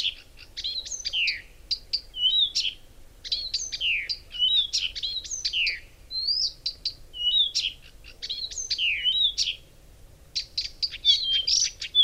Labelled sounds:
Blyth's Reed Warbler (Acrocephalus dumetorum)